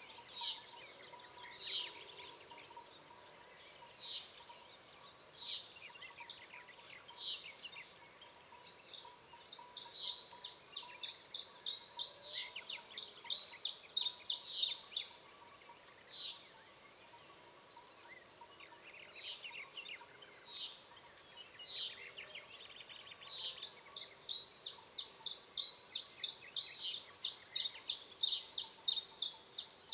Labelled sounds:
Common Chiffchaff (Phylloscopus collybita)
- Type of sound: song